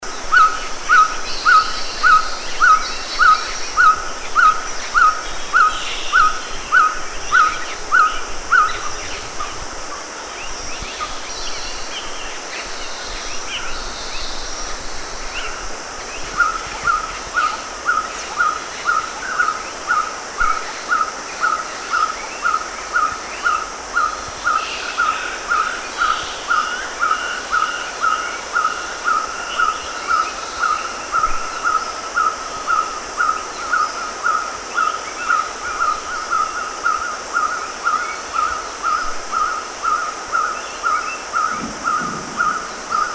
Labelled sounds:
Yellow-fronted Barbet (Psilopogon flavifrons)
- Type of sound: call
- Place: Kudawa area, Sri Lanka
- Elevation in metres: 200
- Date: 2007-03-02 17:00
- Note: Two high up in trees above Koskulana Ganga river